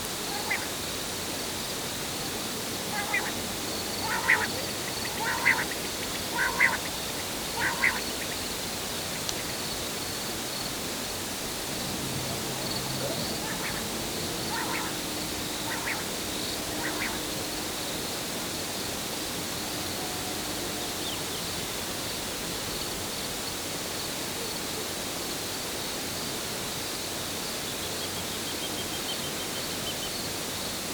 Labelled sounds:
Common Quail (Coturnix coturnix)
- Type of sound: call, dry calls
- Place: Valensole, Alpes-de-Haute-Provence, Provence-Alpes-Côte d'Azur, France
- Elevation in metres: 600
- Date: 2018-06-16 21:00